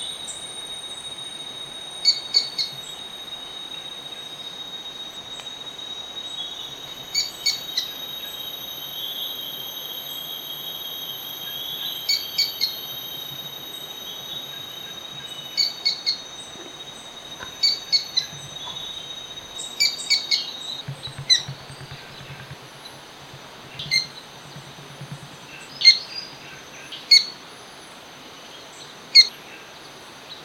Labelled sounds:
Rufous Piculet (Sasia abnormis)
- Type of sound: call